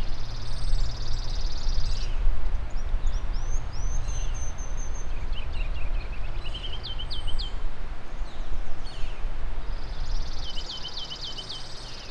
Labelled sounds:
Ruby-crowned Kinglet (Corthylio calendula)
- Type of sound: song